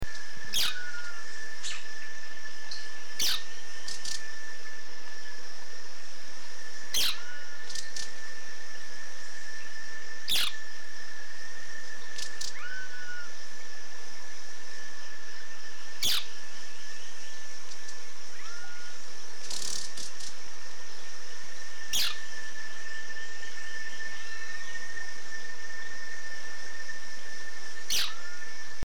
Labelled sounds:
White-bearded Manakin (Manacus manacus)
- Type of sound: call
- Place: Reserva Ecológica de Guapiaçu, RJ, Brazil
- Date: 2006-10-03 10:03